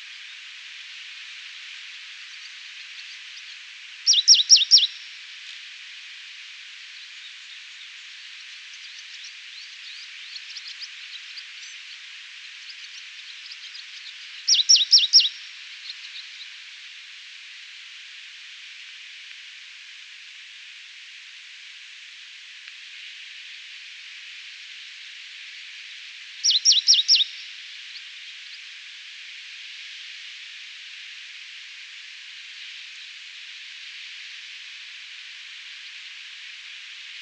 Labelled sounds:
Dusky Warbler (Phylloscopus fuscatus)
- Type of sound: song